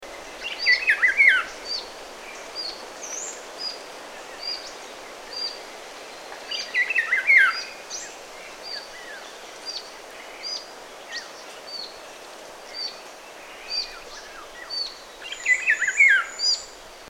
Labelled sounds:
African Golden Oriole (Oriolus auratus)
- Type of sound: song
- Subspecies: notatus
- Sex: male
- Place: Dzalamyama, rocky ridge s of Forst Lodge, Central Region, Malawi
- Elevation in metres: 1400
- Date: 2015-11-27 08:13